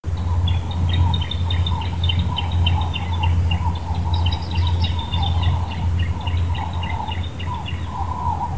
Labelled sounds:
Bar-throated Apalis (Apalis thoracica)
- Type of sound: call, duet
- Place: Kastanjeberg, Stellenbosch, Cape Winelands, Western Cape, South Africa
- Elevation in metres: 260
- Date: 2016-01-12 08:00